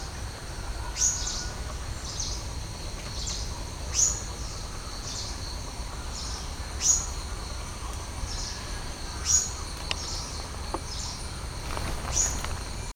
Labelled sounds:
Black-naped Monarch (Hypothymis azurea)
- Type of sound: call
- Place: Manipal, India
- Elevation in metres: 80
- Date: 2012-10-13 08:00